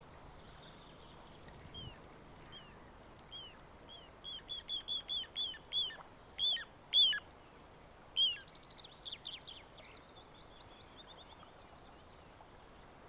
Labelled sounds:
Little Ringed Plover (Charadrius dubius)
- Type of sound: call
- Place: Cheboksary, gorod Cheboksary, Chuvashia, Russian Federation
- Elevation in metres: 100
- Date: 2013-05-11 12:30